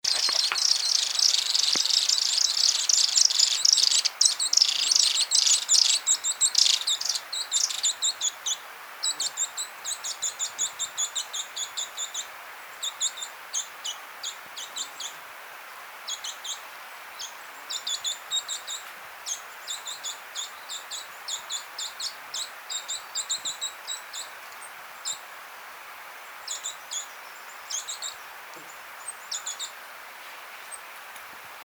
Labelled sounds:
Thorn-tailed Rayadito (Aphrastura spinicauda)
- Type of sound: call, song
- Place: Rio Milodon, Santa Cruz Province, Argentina
- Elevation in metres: 600
- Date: 2019-03-12 16:30
- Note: Multiple individuals calling from about 30ft away in Nothofagus forest